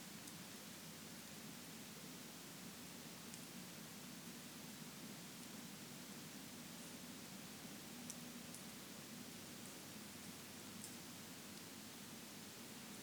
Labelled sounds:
Tawny Owl (Strix aluco)
- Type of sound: song